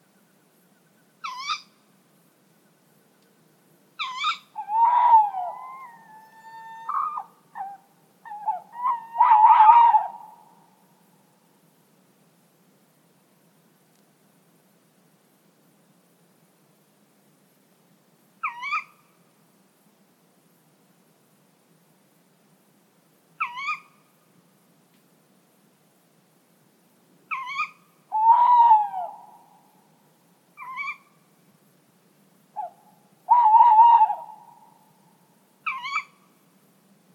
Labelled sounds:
Tawny Owl (Strix aluco)
- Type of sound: song